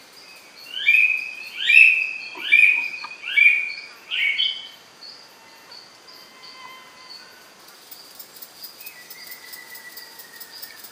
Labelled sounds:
Uniform Woodcreeper (Hylexetastes uniformis)
- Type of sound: call, song
- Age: adult
- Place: Sinop, Cascalheiras - Mato Grosso, Brazil
- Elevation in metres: 340
- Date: 2022-09-18 17:34
- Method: in the hand